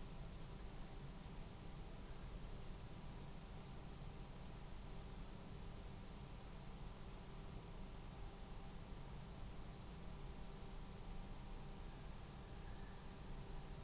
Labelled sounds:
Tawny Owl (Strix aluco)